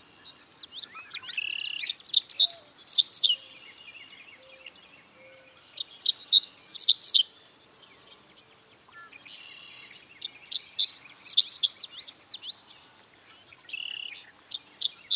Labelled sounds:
Dickcissel (Spiza americana)
- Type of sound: song